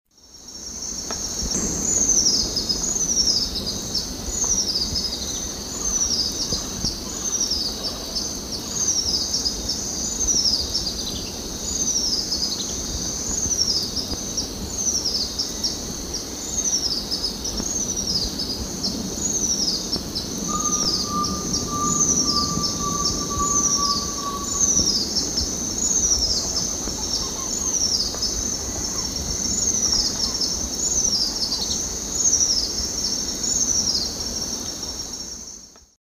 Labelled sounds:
Straight-billed Hermit (Phaethornis bourcieri)
- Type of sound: song
- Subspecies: bourcieri
- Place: Sucumbíos: 'La Selva Jungle Lodge', n bank Río Napo, Ecuador
- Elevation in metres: 220
- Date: 1994-10-28